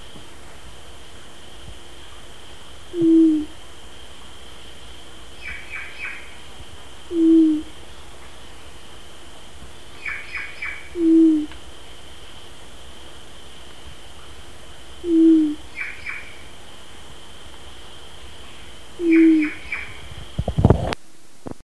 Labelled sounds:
White-throated Quail-Dove (Zentrygon frenata)
- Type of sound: call